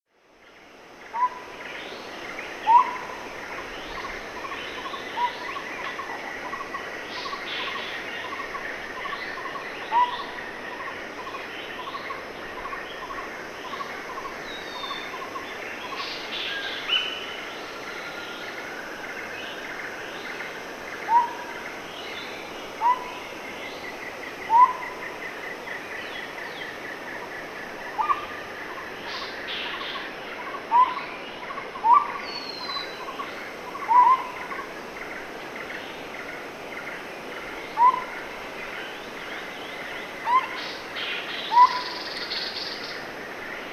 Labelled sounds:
Green-eared Barbet (Psilopogon faiostrictus)
- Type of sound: call
- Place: Road to Waterfall, Khao Soi Dao Wildlife Sanctuary, Thailand
- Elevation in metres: 340
- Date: 2014-06-26 08:15